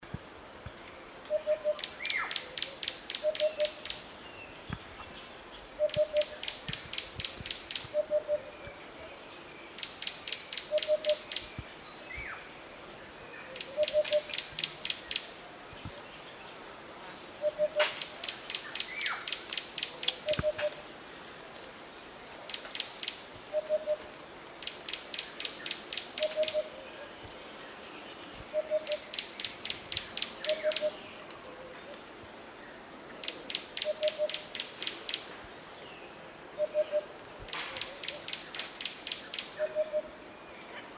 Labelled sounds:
African Hoopoe (Upupa africana)
- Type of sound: song
- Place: Marich Pass Field Studies Centre, Kenya
- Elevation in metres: 950
- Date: 2017-12-08 10:30